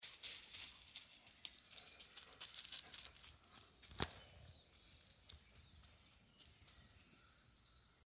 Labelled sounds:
Eurasian Blue Tit (Cyanistes caeruleus)
- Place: La Flèche, Sarthe, Pays de la Loire, France
- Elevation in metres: 30
- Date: 2021-04-07 11:00